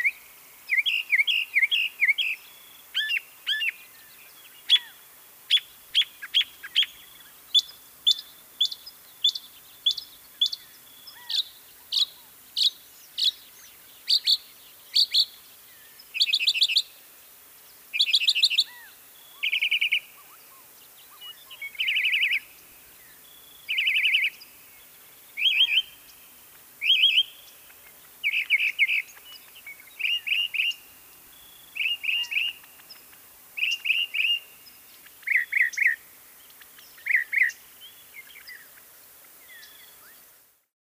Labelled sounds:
Northern Mockingbird (Mimus polyglottos)